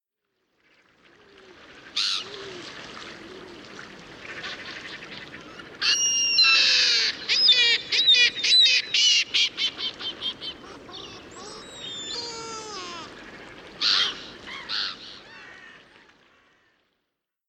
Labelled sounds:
Common Gull (Larus canus)
- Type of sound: call
- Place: Cobh, Cork, County Cork, Ireland
- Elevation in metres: 0
- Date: 2020-12-31 07:00